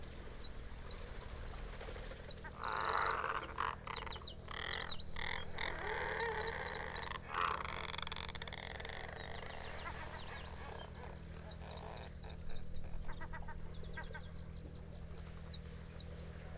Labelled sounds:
Razorbill (Alca torda)
- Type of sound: call
- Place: Wicklow, County Wicklow, Ireland
- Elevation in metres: 0
- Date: 2022-05-03 5:26